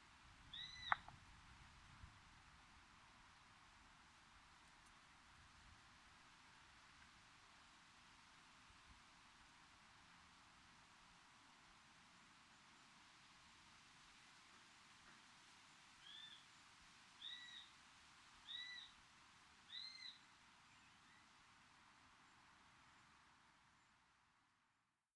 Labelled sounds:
Eurasian Sparrowhawk (Accipiter nisus)
- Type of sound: begging call